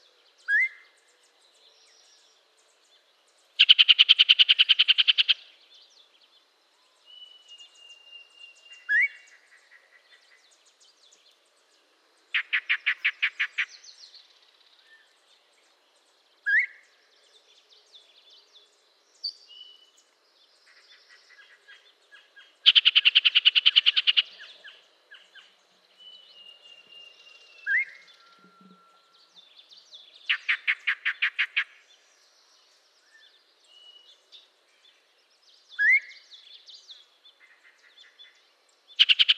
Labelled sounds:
Yellow-breasted Chat (Icteria virens)
- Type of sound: song